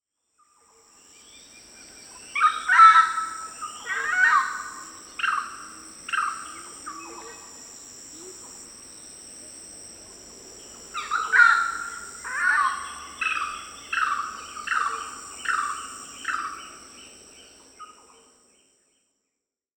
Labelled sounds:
Orange-footed Scrubfowl (Megapodius reinwardt)
- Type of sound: song
- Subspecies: castanonotus
- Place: Stewart Creek Valley, Queensland, Australia
- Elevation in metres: 20
- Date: 2013-11-21 07:30